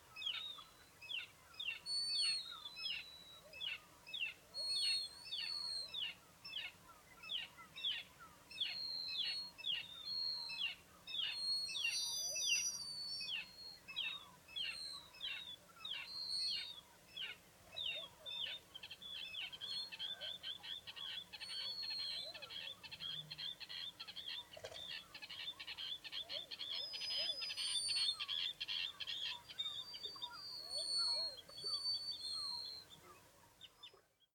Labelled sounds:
Black Guillemot (Cepphus grylle)